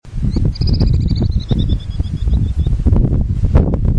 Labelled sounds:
Common Miner (Geositta cunicularia)
- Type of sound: song
- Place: Banhado do Maçarico region, Rio Grande, Rio Grande do Sul, Brazil
- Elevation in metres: 8
- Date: 2011-07-23 9:00
- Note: After playback; in sandy, short grassland; windy